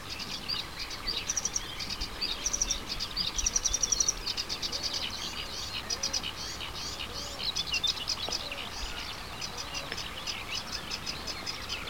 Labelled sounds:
Sedge Warbler (Acrocephalus schoenobaenus)
- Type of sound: song
- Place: Klingavälsåns utlopp, Harlösa, Eslöv Municipality, Skåne County, Sweden
- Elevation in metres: 20
- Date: 2022-05-29 07:32